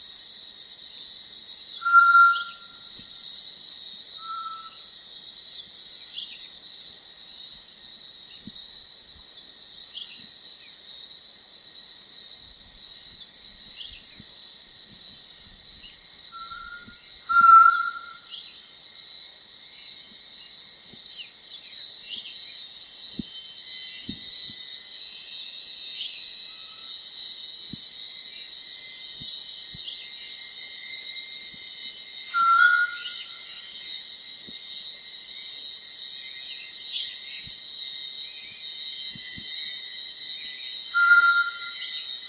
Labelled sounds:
Thicket Tinamou (Crypturellus cinnamomeus)
- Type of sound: song
- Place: San Marcos, Honduras
- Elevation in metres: 950
- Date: 2014-04-08 18:00